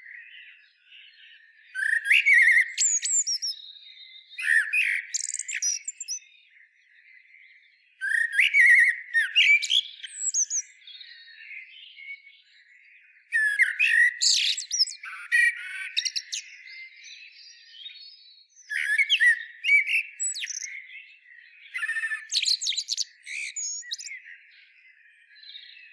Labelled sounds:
Common Blackbird (Turdus merula)
- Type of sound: song